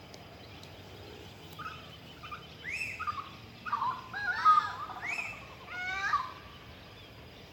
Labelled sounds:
Orange-footed Scrubfowl (Megapodius reinwardt)
- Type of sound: dawn song
- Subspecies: tumulus
- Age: adult
- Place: Charles Darwin University, Darwin Municipality, Northern Territory, Australia
- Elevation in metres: 10
- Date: 2021-06-29 06:35